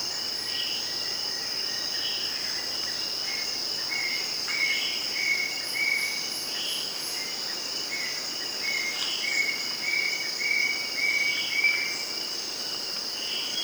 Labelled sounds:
Bright-rumped Attila (Attila spadiceus)
- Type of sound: song